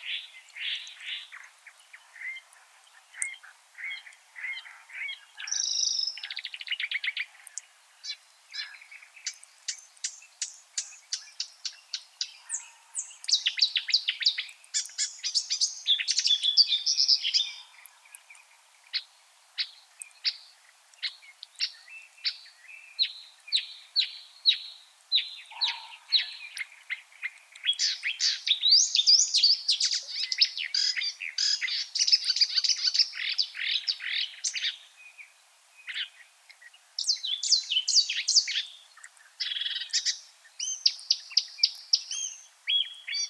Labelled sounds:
Marsh Warbler (Acrocephalus palustris)
- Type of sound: song